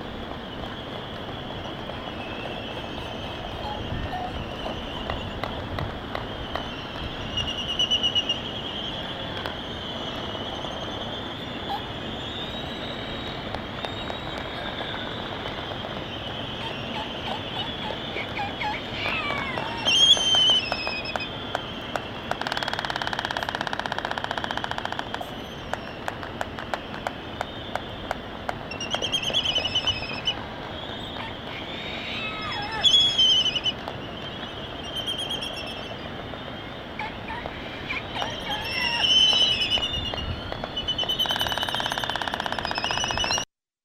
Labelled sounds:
Laysan Albatross (Phoebastria immutabilis)